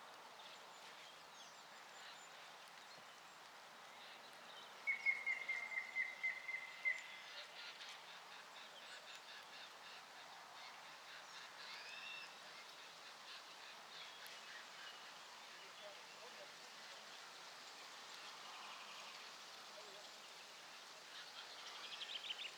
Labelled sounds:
Grey-headed Woodpecker (Picus canus)
- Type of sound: song